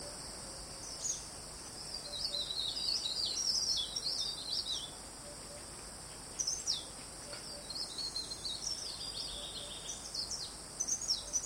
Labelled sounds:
Mountain Leaf Warbler (Phylloscopus trivirgatus)
- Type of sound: song
- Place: Java; Cibodas, Indonesia
- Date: 1998-04-10
- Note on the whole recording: Previously published on AVoCet as AV5435. Certainty: 100%. ID determined by: seen. GPS: Estimate from GoogleEarth